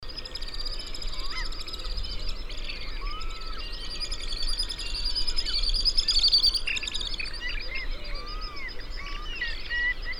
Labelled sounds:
Common Sandpiper (Actitis hypoleucos)
- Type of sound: call, song
- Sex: female, male
- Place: Dervaig, Argyll and Bute, Scotland, United Kingdom
- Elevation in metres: 0
- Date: 2009-04-26 06:55
- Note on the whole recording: Common sandpiper soundscape ... parabolic ... pair chasing around